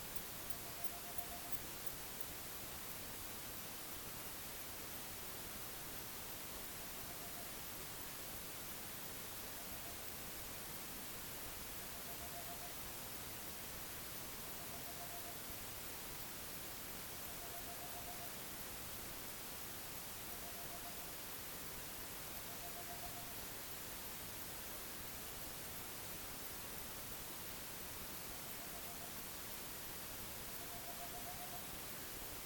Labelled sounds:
Boreal Owl (Aegolius funereus)
- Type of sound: song